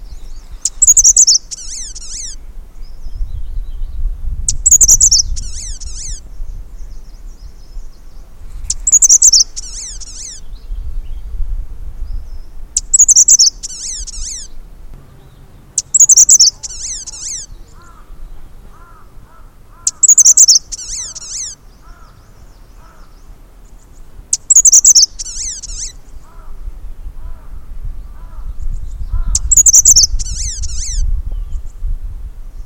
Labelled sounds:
Grey-sided Bush Warbler (Cettia brunnifrons)
- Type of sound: song